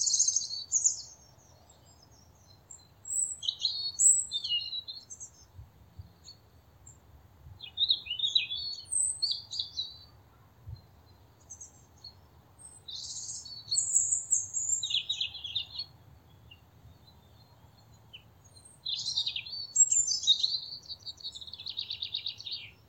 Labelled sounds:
European Robin (Erithacus rubecula)
- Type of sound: song